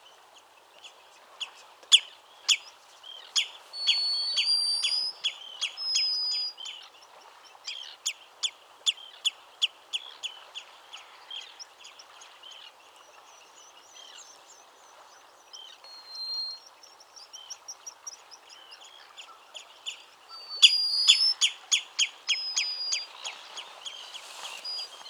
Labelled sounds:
Black Guillemot (Cepphus grylle)
- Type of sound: call, song
- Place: Flatey Island, Iceland
- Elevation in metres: 0
- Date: 2018-07-17 10:00